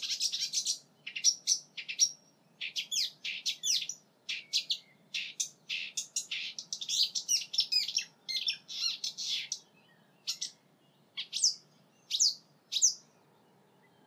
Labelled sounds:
Marsh Warbler (Acrocephalus palustris)
- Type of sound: song